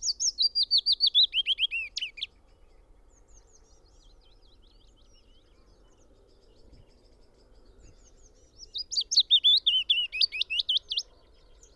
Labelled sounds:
Willow Warbler (Phylloscopus trochilus)
- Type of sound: song